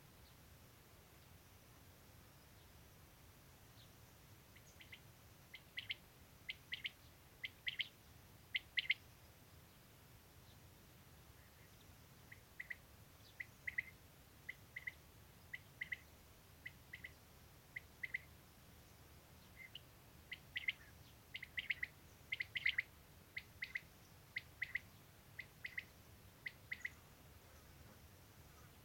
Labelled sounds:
Common Quail (Coturnix coturnix)
- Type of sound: song